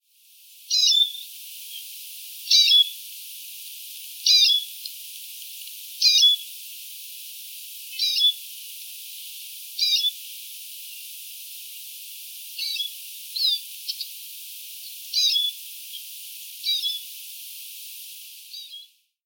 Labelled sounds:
Eurasian Siskin (Spinus spinus)
- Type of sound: flight call
- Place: Vorarlberger Rheindelta, Austria
- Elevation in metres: 400
- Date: 2015-09-20 13:00